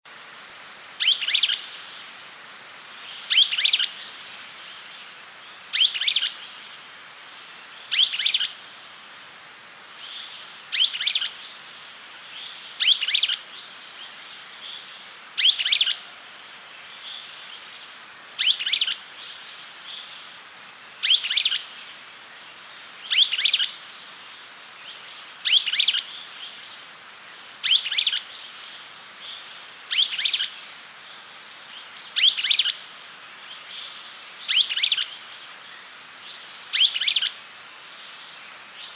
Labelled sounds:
Streaked Flycatcher (Myiodynastes maculatus)
- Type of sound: dawn song
- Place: Rio Piavú, Camburi, São Sebastião, São Paulo, Brazil
- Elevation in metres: 25
- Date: 1999-11-01 4:50
- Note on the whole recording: DCB 289-1